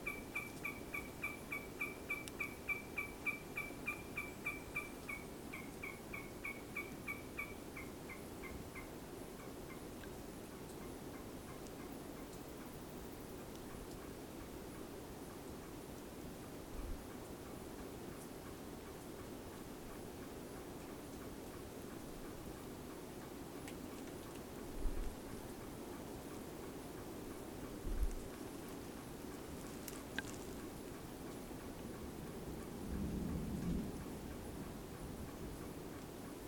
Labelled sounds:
Long-tailed Tapaculo (Scytalopus micropterus)
- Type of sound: call